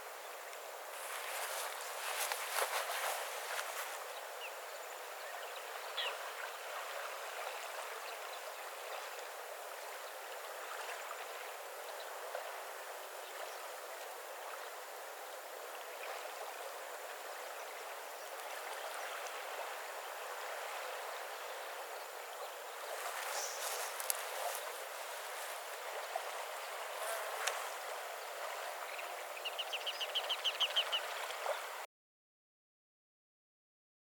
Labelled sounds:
Ruddy Turnstone (Arenaria interpres)
- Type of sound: call